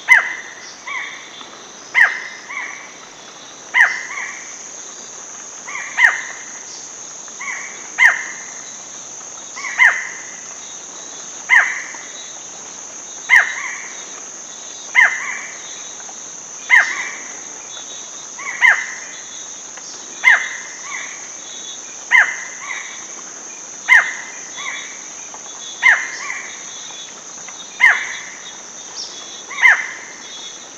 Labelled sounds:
Plumbeous Forest Falcon (Micrastur plumbeus)
- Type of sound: Call